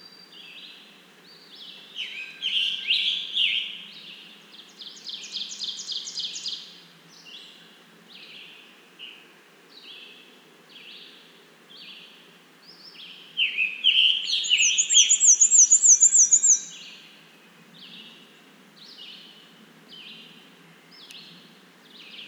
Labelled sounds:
Black-and-white Warbler (Mniotilta varia)
- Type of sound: song